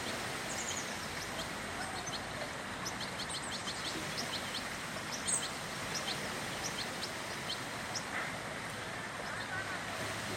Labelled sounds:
European Goldfinch (Carduelis carduelis)
- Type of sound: begging call